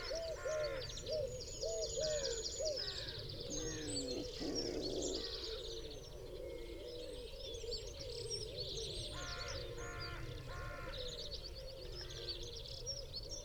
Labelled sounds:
Common Wood Pigeon (Columba palumbus)
- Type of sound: call